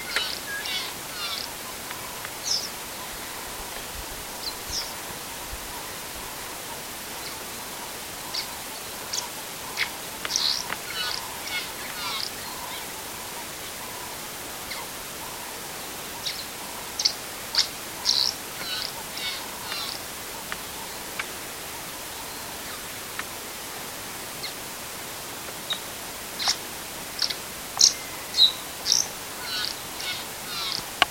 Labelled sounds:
Lesser Striped Swallow (Cecropis abyssinica)
- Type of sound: call